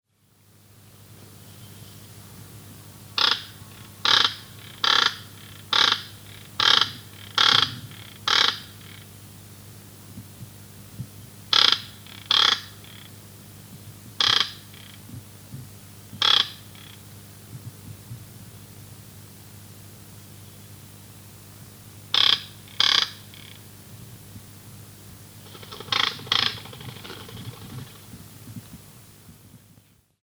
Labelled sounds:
Plate-billed Mountain Toucan (Andigena laminirostris)
- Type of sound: call
- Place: Pichincha: Tandayapa ridge 3 km SSW Tandayapa, Ecuador
- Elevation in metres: 2100
- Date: 1996-10-13 16:55